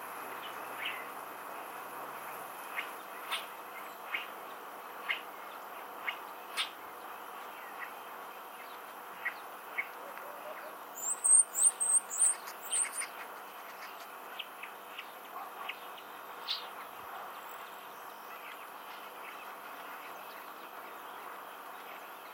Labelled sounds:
Common Starling (Sturnus vulgaris)
- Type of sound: call
- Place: Grahamstown, Western District, Eastern Cape, South Africa
- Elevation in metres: 600
- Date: 2016-05-24 14:00
- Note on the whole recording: Bird seen calling from a phone line. It included the whistling call and the other common calls